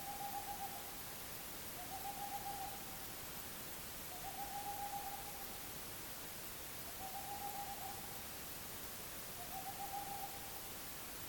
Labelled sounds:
Boreal Owl (Aegolius funereus)
- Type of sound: song